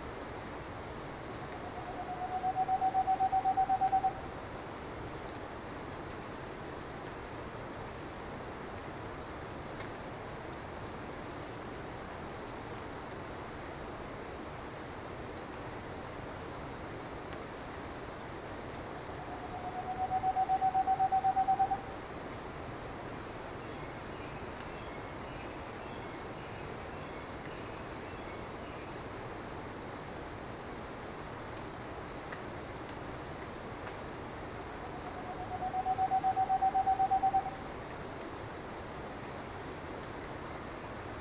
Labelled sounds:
Moustached Antpitta (Grallaria alleni)
- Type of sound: song